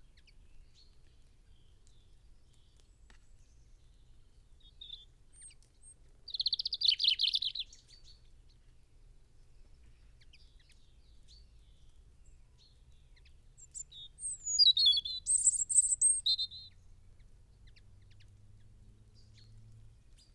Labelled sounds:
European Robin (Erithacus rubecula)
- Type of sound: song